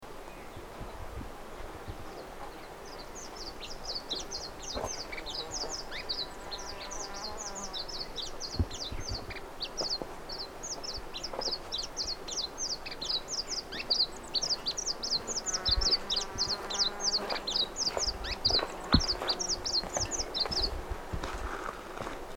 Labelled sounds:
Glossy Flowerpiercer (Diglossa lafresnayii)
- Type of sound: song
- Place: Reserva Yanacocha, Volcan Pichincha, Pichincha, Ecuador
- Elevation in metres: 3500
- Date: 2014-07-02 07:30